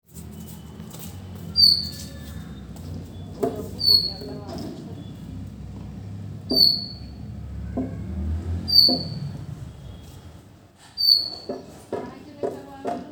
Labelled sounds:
Brown Rock Chat (Oenanthe fusca)
- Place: Hathras, Hathras, Uttar Pradesh, India
- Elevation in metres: 180
- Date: 2021-02-15 13:00